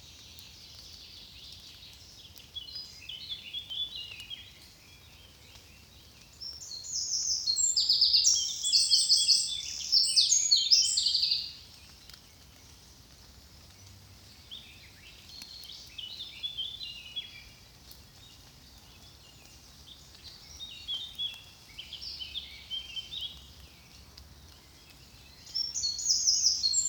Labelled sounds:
Eurasian Blackcap (Sylvia atricapilla)